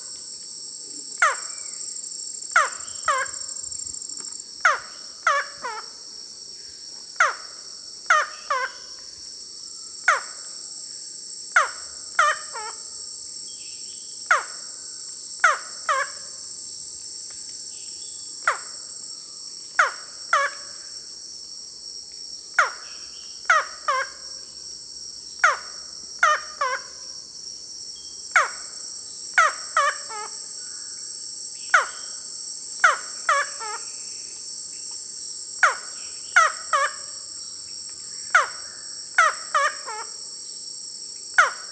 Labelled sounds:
Cryptic Forest Falcon (Micrastur mintoni)